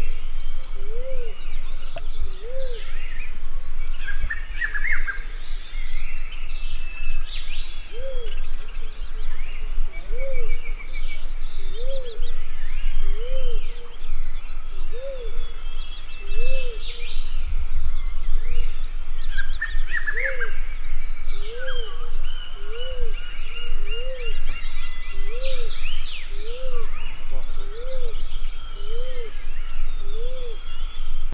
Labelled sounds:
Barred Cuckoo-Dove (Macropygia unchall)
- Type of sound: call